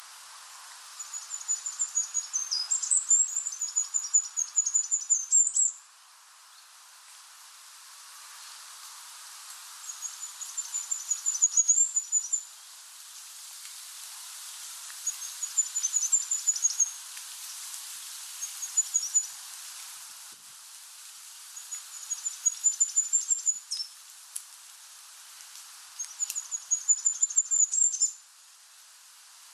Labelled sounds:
Goldcrest (Regulus regulus)
- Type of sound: song
- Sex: male
- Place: Arrondissement de Guingamp (near Pléhédel), Côtes-d'Armor, Brittany, France
- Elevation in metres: 100
- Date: 2022-11-20 10:00